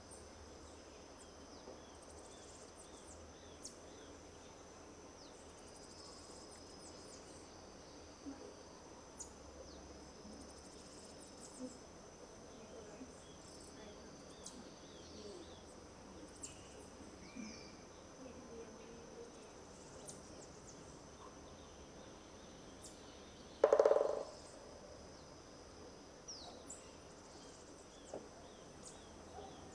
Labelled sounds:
Guayaquil Woodpecker (Campephilus gayaquilensis)